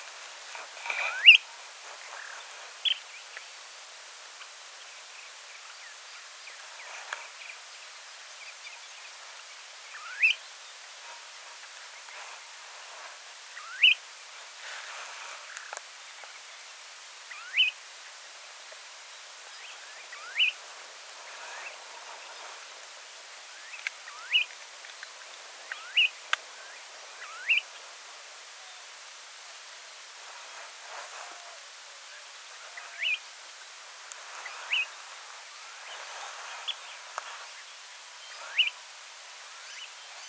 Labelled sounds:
Snowy Plover (Charadrius nivosus)
- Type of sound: alarm call, call
- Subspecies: nivosus
- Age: adult
- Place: Salina, Sinaloa, Mexico
- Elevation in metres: 0
- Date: 2020-06-08 08:00